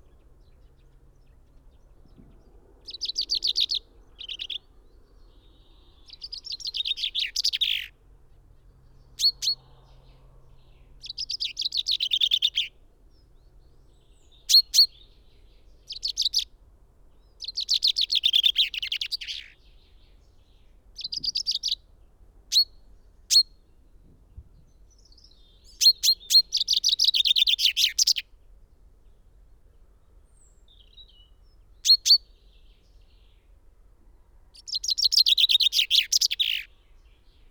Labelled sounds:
Common Chaffinch (Fringilla coelebs)